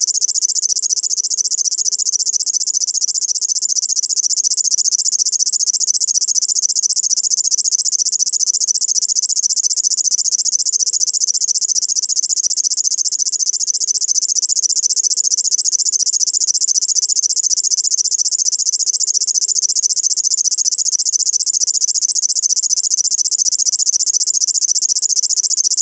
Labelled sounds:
River Warbler (Locustella fluviatilis)
- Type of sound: song